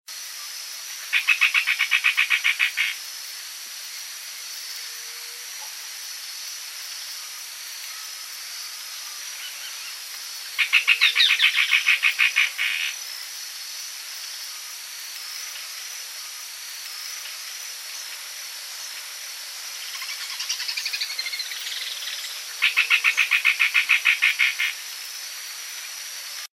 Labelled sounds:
White-bellied Spinetail (Mazaria propinqua)
- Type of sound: call
- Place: About 120km N of Pucallpa, Rio Ucayali, Loreto, Peru
- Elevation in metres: 140
- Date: 1996-06-13 05:30
- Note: Rough vocalizations from an unseen bird in young river island vegetation. Some editing to remove competing foreground sounds